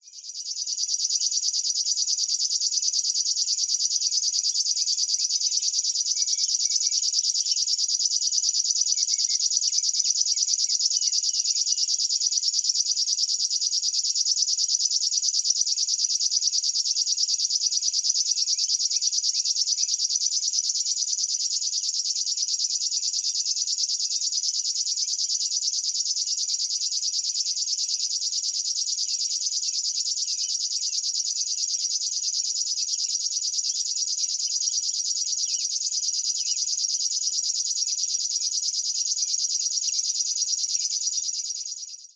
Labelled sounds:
River Warbler (Locustella fluviatilis)
- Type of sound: song
- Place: Region Hannover (near Wunstorf), Niedersachsen, Germany
- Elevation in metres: 40
- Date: 2019-06-15 22:26